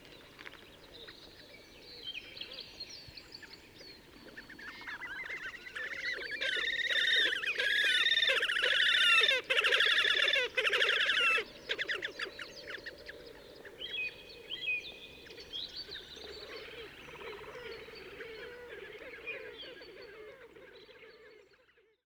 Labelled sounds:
Horned Grebe (Podiceps auritus)